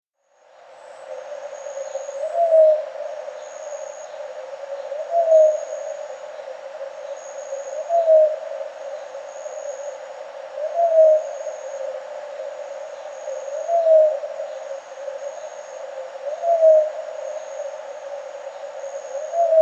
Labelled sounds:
Purplish-backed Quail-Dove (Zentrygon lawrencii)
- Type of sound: song
- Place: Braulio Carrillo NP, Quebrada Gonzalez HQ, Las Palmas trail, Heredia, Costa Rica
- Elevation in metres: 500
- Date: 2010-03-15 10:30